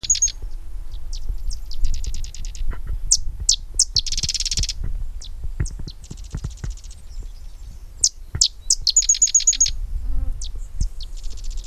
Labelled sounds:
Sedge Wren (Cistothorus stellaris)
- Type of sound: song
- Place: Embarrass, St. Louis County, Minnesota, United States
- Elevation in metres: 500
- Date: 2018-07-14 07:20
- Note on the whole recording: Habitat is taconite tailings basin, inactive since 2001, restored to non-native grasses and legumes, with very scattered low shrubs. Although the recording area was a shallow wetland for several years, it drained three years ago and is now dry upland. We counted at least 15 singing males in the area. Three males were singing in fairly close proximity to one another, two of which can be heard on this recording